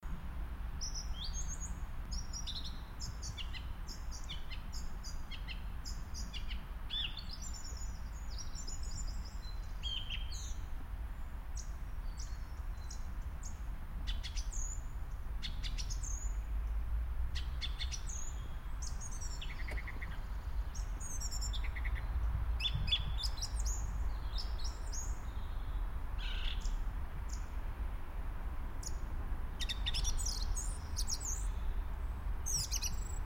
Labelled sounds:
Song Thrush (Turdus philomelos)
- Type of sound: song
- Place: Arnhem, Arnhem, Gelderland, Netherlands
- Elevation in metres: 10
- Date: 2015-02-25 17:30